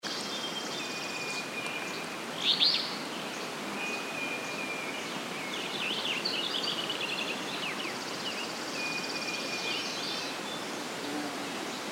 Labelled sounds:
Alder Flycatcher (Empidonax alnorum)
- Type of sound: song
- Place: Caroline (near Brooktondale), Tompkins County, New York, United States
- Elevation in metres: 460
- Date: 2019-06-07 10:00